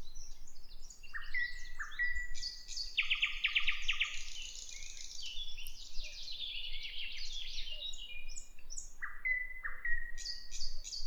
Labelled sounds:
Thrush Nightingale (Luscinia luscinia)
- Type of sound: song